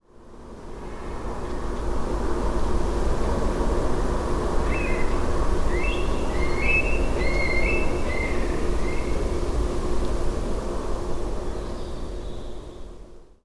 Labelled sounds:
Eurasian Stone-curlew (Burhinus oedicnemus)
- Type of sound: nocturnal flight call
- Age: adult
- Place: Biggleswade, Central Bedfordshire, England, United Kingdom
- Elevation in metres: 30
- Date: 2023-03-17 02:54